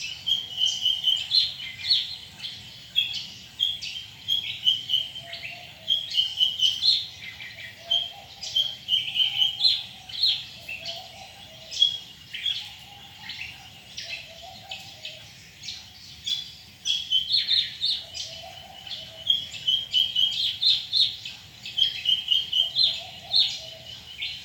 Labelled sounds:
White-throated Honeyeater (Melithreptus albogularis)
- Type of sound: dawn song